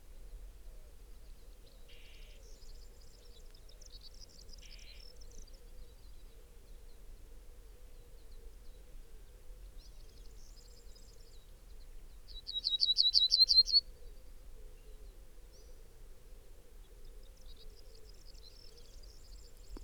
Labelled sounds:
Yellowhammer (Emberiza citrinella)